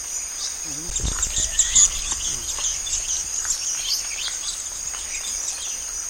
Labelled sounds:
Halmahera Swiftlet (Aerodramus infuscatus)
- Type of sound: call
- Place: Weda, Central Halmahera, North Maluku, Indonesia
- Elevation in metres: 80
- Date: 2014-09-22 10:00